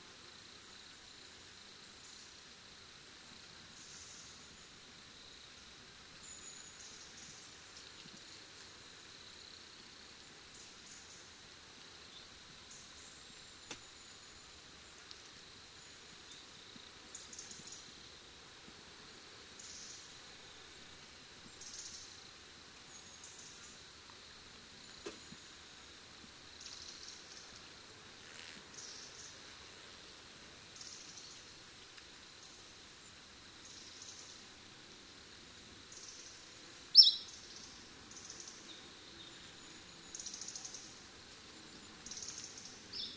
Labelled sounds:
Common Chiffchaff (Phylloscopus collybita)